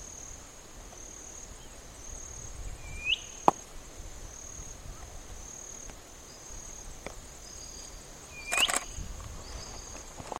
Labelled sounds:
White-bellied Whistler (Pachycephala leucogastra)
- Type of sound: call